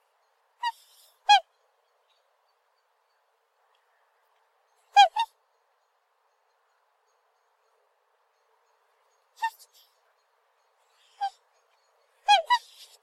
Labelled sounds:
Black Swan (Cygnus atratus)
- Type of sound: call